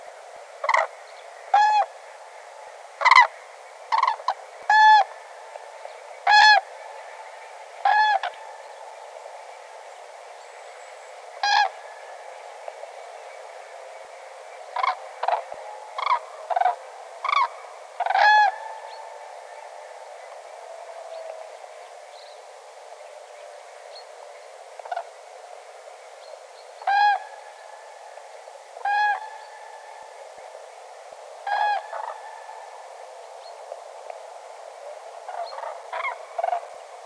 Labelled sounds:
Common Crane (Grus grus)
- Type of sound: flight call
- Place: Lagarde-d'Apt, Vaucluse, Provence-Alpes-Côte d'Azur, France
- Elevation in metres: 1000
- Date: 2020-11-23 08:00